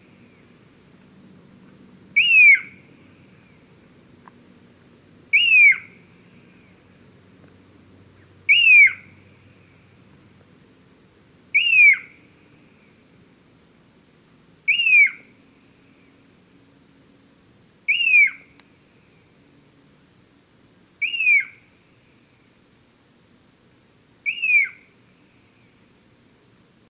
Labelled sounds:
Ocellated Tapaculo (Acropternis orthonyx)
- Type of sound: song